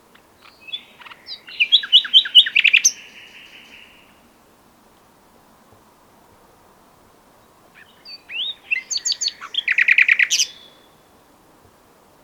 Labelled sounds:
Common Nightingale (Luscinia megarhynchos)
- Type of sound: song